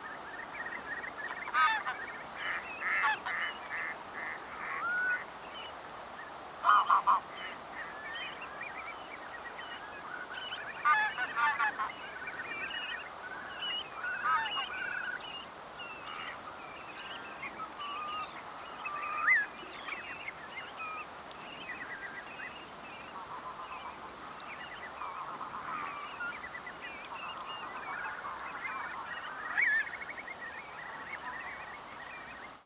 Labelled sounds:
Eurasian Curlew (Numenius arquata)
- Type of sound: call